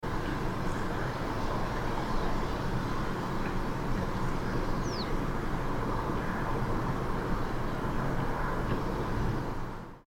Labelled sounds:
Common Reed Bunting (Emberiza schoeniclus)
- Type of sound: nocturnal flight call
- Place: Pihlajamäki, Helsinki, Uusimaa, Finland
- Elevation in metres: 40
- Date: 2021-10-09 02:52